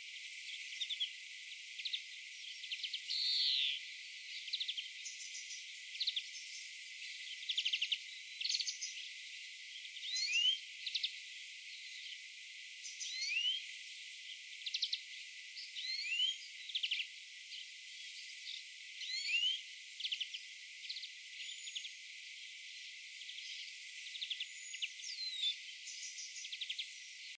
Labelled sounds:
European Greenfinch (Chloris chloris)
- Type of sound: subsong